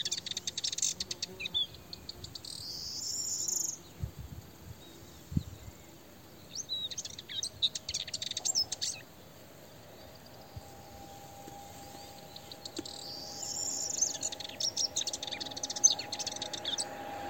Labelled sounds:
Sardinian Warbler (Curruca melanocephala)
- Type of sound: song